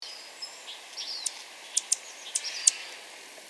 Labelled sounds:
Anna's Hummingbird (Calypte anna)
- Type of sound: flight call
- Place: McClellan Ranch Preserve, Santa Clara, California, United States
- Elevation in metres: 100
- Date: 2012-09-05 07:26
- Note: Flying past me (within 5 ft) in suburban nature preserve